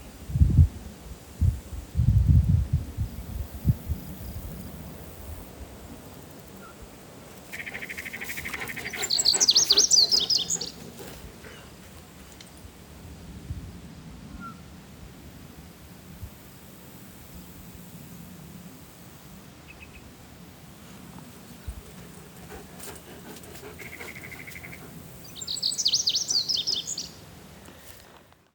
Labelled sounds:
Lazuli Bunting (Passerina amoena)
- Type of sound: song